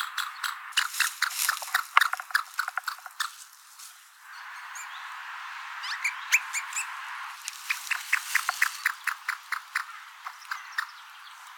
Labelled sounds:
Reeves's Pheasant (Syrmaticus reevesii)
- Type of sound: song